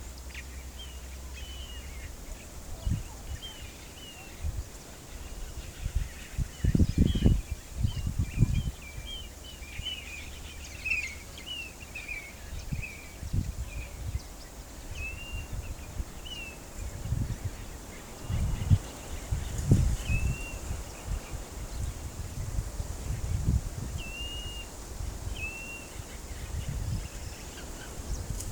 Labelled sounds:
Blue-naped Mousebird (Urocolius macrourus)
- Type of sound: call, song
- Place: Mairi (near Maiduguri), Jere, Borno, Nigeria
- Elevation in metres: 320
- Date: 2021-12-04 10:00